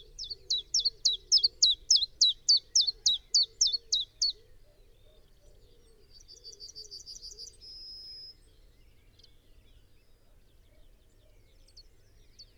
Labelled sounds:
Common Chiffchaff (Phylloscopus collybita)
- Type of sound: song